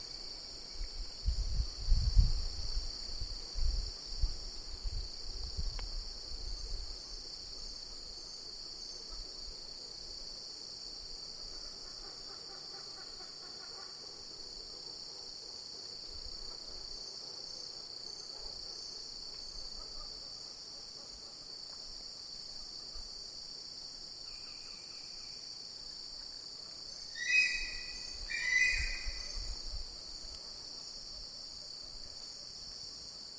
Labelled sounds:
Dusky Megapode (Megapodius freycinet)
- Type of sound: call